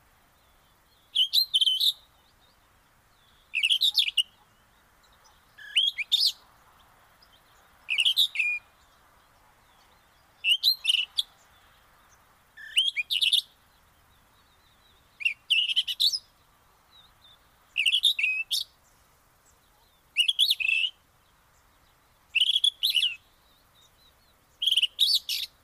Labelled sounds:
Rufous-tailed Scrub Robin (Cercotrichas galactotes)
- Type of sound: song